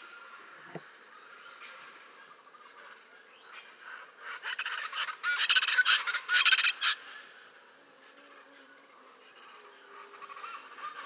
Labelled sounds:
Rufous-bellied Chachalaca (Ortalis wagleri)